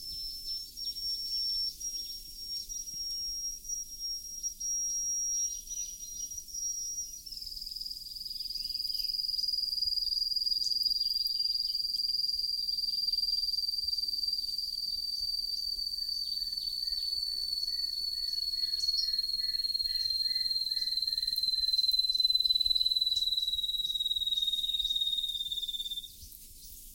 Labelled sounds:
Yellow-bellied Bush Warbler (Horornis acanthizoides)
- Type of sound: song